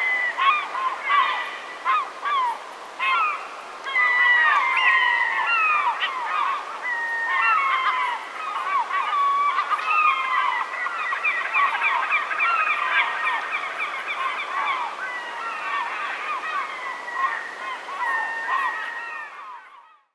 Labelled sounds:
Kelp Gull (Larus dominicanus)
- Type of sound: call